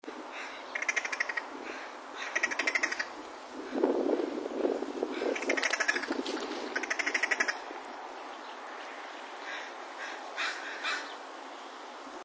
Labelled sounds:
American Crow (Corvus brachyrhynchos)
- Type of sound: call
- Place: Swan Lake, Victoria, Vancouver Island, BC, Canada
- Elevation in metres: 60
- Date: 2011-02-28 10:00
- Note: Calls that could be described as slow rattles